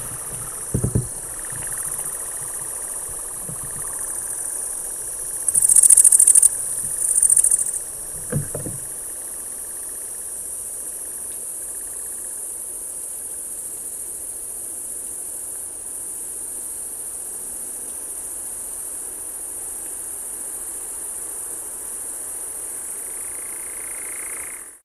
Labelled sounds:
European Nightjar (Caprimulgus europaeus)